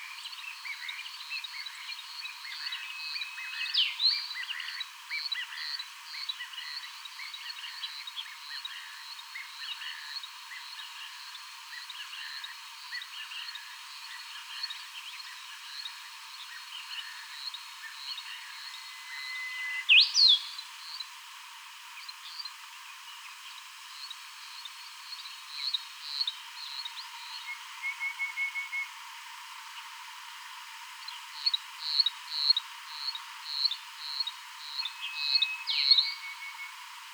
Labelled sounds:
Russet Bush Warbler (Locustella mandelli)
- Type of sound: song